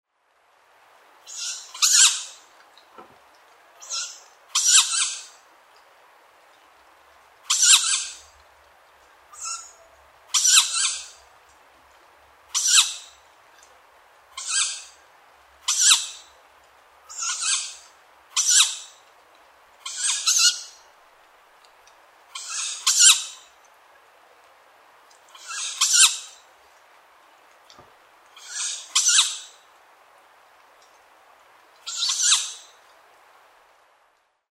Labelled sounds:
Tawny Owl (Strix aluco)
- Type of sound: begging call
- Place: Kindrogan Field Centre, Enochdhu, United Kingdom
- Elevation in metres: 260
- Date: 2018-06-12 22:45